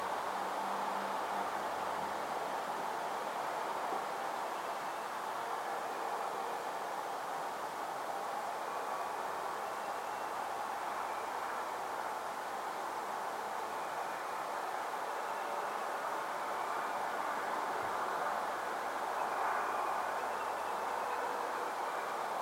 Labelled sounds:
Eurasian Whimbrel (Numenius phaeopus)
- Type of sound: flight call, nocturnal flight call
- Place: Bekemaheerd, Groningen, Groningen, Netherlands
- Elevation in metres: 0
- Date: 2020-05-03 00:30